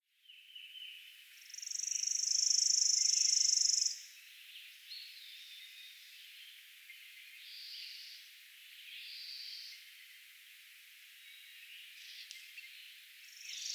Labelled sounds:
Worm-eating Warbler (Helmitheros vermivorum)
- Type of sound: song
- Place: Crow's Nest Natural Area Preserve, Stafford County, Virginia, United States
- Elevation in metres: 40
- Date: 2015-05-16 10:00
- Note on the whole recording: Field Number: VA2015 JRS 03